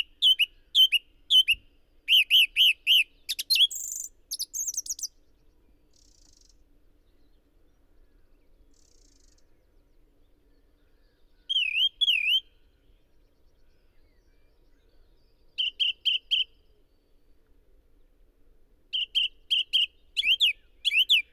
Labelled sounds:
Song Thrush (Turdus philomelos)
- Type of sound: song